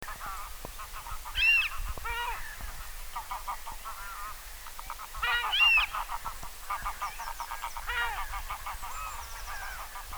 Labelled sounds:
Western Marsh Harrier (Circus aeruginosus)
- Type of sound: flight call
- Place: Hortobágy, Balmazújvárosi, Hajdu-Bihar, Hungary
- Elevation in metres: 90
- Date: 2008-03-23 12:00
- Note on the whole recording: From flight, looked like a display, a female-plumaged bird